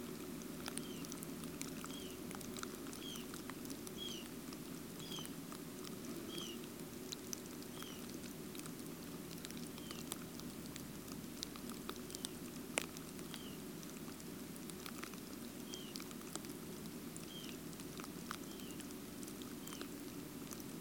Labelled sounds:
Arctic Tern (Sterna paradisaea)
- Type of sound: nocturnal flight call
- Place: Great Britain (near Dunblane), Stirling, Scotland, United Kingdom
- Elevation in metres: 70
- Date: 2020-08-14 04:13